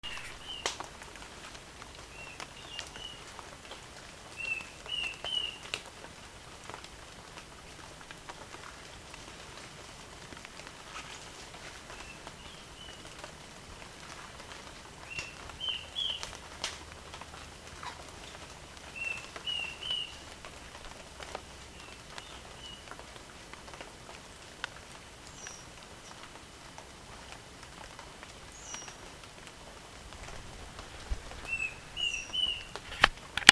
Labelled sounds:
Cundinamarca Antpitta (Grallaria kaestneri)
- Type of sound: song
- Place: farallones de Medina, cundinamarca, Colombia
- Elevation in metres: 1900
- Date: 2011-10-05 08:00